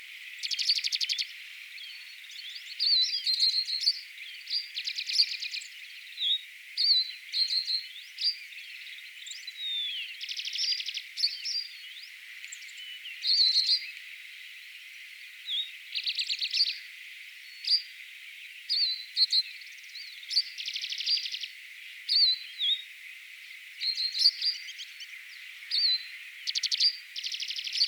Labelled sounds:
Cape Wagtail (Motacilla capensis)
- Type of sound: duet, song
- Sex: female, male
- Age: adult
- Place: Manguo bridge (near Nyahururu), Nyahururu, Laikipia County, Kenya
- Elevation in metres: 2300
- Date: 2022-04-15 06:00
- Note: duet song